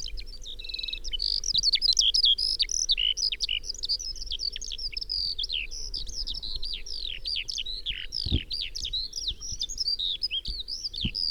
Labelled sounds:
Eurasian Skylark (Alauda arvensis)
- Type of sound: song